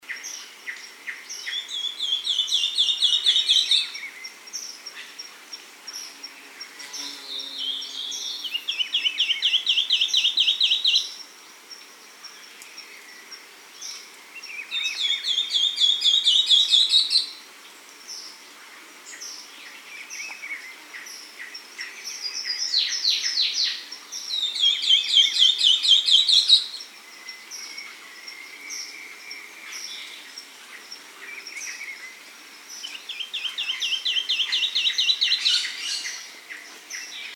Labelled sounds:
Rufous Gnateater (Conopophaga lineata)
- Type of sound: song
- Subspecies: lineata
- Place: Cavernas do Peruaçu National Park, Brazil
- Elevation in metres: 750
- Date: 2002-02-09 11:17
- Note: Transitional vegetation between semi-deciduous forest and caatinga. A faster paced song than in Bahia and Brasilia